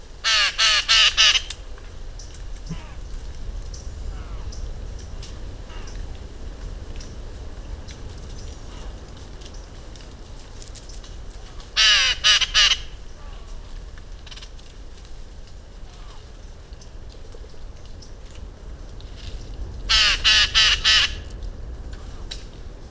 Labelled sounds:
Purplish-backed Jay (Cyanocorax beecheii)
- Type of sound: call
- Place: Isla del Rey, Nayarit, San Blas, Nayarit, Mexico
- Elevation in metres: 10
- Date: 2019-02-01 12:30
- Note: wildtronics mono amplified tascam Dr05 Normalized in Audacity